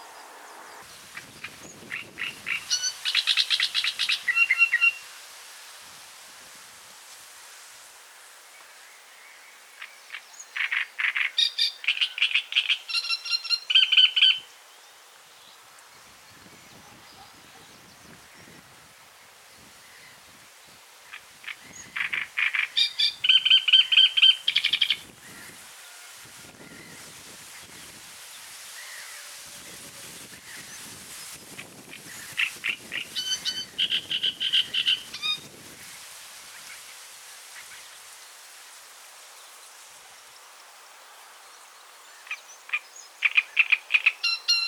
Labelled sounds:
Great Reed Warbler (Acrocephalus arundinaceus)
- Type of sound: song